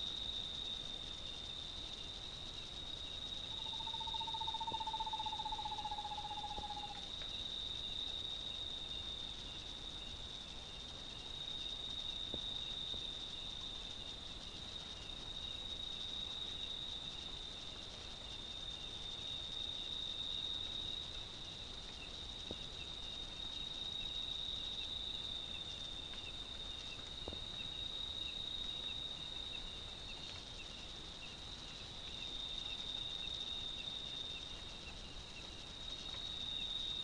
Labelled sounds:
Foothill Screech Owl (Megascops roraimae)
- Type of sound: song